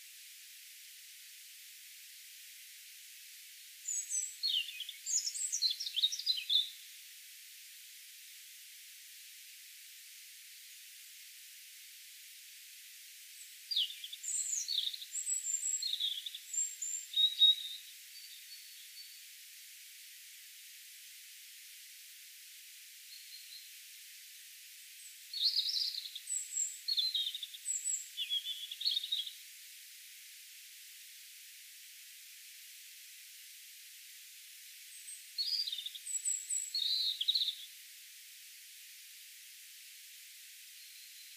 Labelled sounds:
European Robin (Erithacus rubecula)
- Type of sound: song